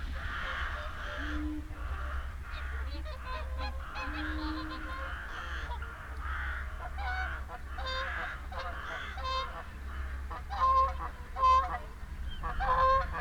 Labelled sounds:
Rook (Corvus frugilegus)